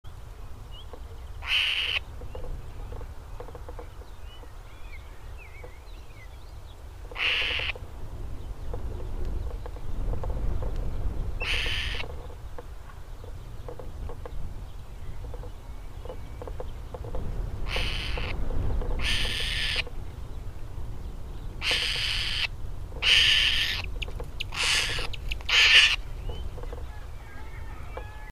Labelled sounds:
Black-winged Kite (Elanus caeruleus)
- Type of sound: call, flight call
- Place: espartinas, sevilla, andalucía, Spain
- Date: 2017-03-14